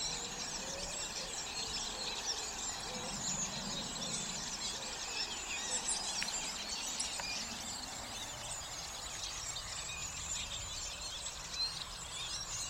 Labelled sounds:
Redwing (Turdus iliacus)